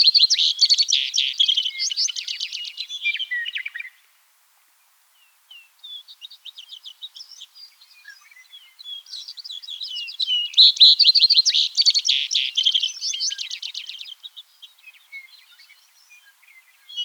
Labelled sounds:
Vesper Sparrow (Pooecetes gramineus)
- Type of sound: song